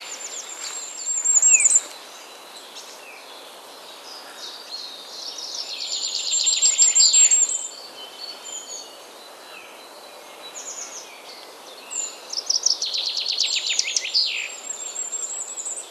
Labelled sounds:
Common Firecrest (Regulus ignicapilla)
- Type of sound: song
- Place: Augsburg, Lech km 47, 0--km 50, 4, Germany
- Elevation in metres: 500
- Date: 2014-03-22 08:30
- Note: In mixed forest...riverside